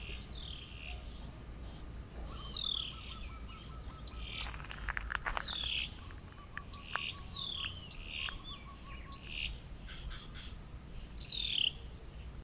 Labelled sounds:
Dark-necked Tailorbird (Orthotomus atrogularis)
- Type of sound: call
- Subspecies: atrogularis
- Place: MJC Forest edge, Bahagian Kuching, Sarawak, Malaysia
- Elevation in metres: 10
- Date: 2019-05-30 08:41
- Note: Birds are calling from dense undergrowth as usual. Raw recording, uncut. This call was changed from the usual one to this. May be same bird as the one in XC489359 and XC489360